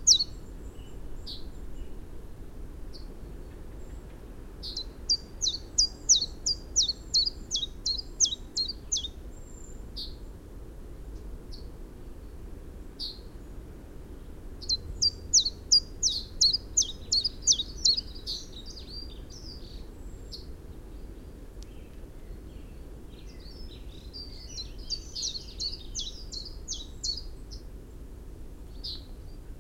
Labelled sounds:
Common Chiffchaff (Phylloscopus collybita)
- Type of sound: song